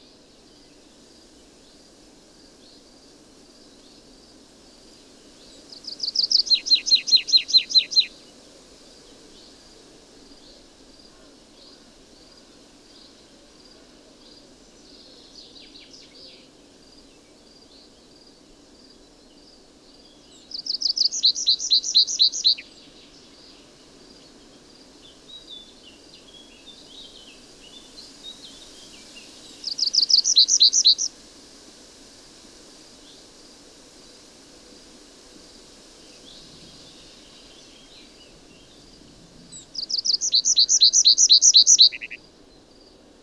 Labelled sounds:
Tree Pipit (Anthus trivialis)
- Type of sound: song